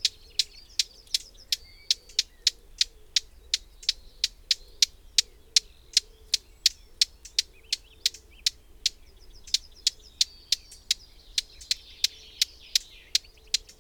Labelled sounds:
Lesser Whitethroat (Curruca curruca)
- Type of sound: call